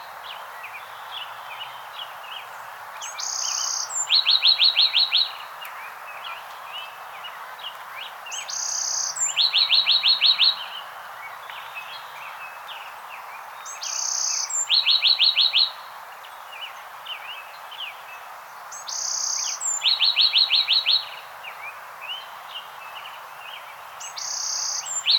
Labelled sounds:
Bewick's Wren (Thryomanes bewickii)
- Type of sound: song
- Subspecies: calophonus
- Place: Swan Lake, Victoria, Vancouver Island, BC, Canada
- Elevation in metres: 10
- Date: 2020-05-10 16:30